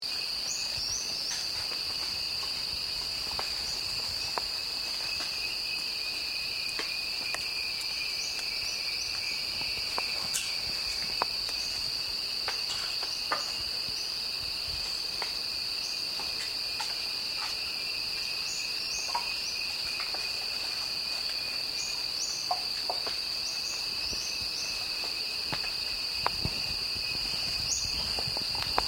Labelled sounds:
Grey Cuckooshrike (Ceblepyris caesius)
- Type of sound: song
- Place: Ndundulu, Udzungwa Mts, Iringa Region, Tanzania
- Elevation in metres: 1880
- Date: 2007-03-11
- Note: With some camp kitchen noise. A bird trying to generate a feeding party (which this species can do and will do when there are no square-tailed drongs around)